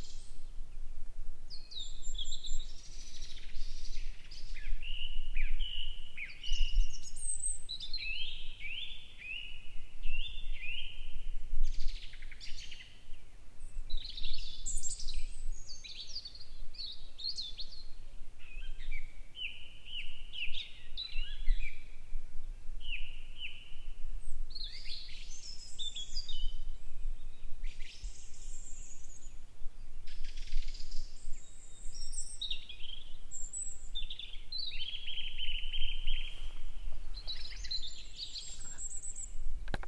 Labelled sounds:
Song Thrush (Turdus philomelos)
- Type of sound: song